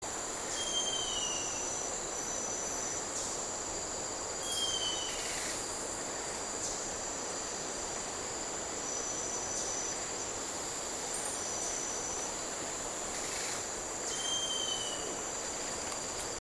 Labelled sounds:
Black-faced Hawk (Leucopternis melanops)
- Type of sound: call
- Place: Reserva Natural La Isla Escondida, Orito, Putumayo, Colombia
- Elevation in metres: 850
- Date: 2017-01-17 10:00
- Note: Bird just glimpsed as it flushed from the side of the trail and tentatively identified as a Leucopternis-type; recording matches Black-faced